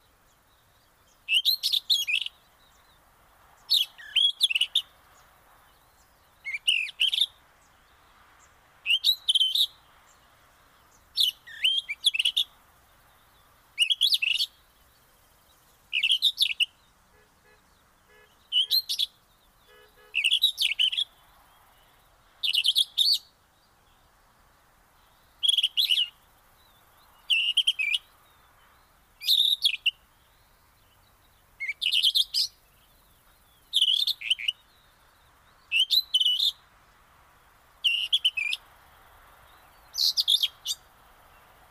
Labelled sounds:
Rufous-tailed Scrub Robin (Cercotrichas galactotes)
- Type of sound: song